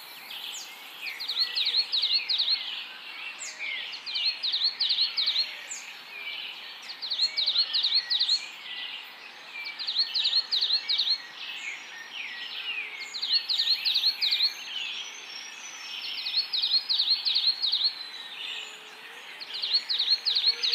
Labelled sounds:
Rufous-crowned Greenlet (Hylophilus poicilotis)
- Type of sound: song